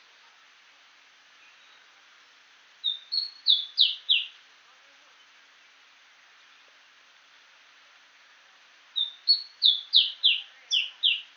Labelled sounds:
Splendid Sunbird (Cinnyris coccinigastrus)
- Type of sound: song